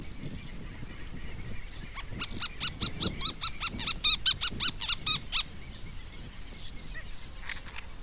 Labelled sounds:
Yellow-billed Tern (Sternula superciliaris)
- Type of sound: call
- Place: Mostardas area, Rio Grande do Sul, Brazil
- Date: 2005-08-03 07:30
- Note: ID certainty 100%. (Archiv. tape 379 side B track 18 seq. A)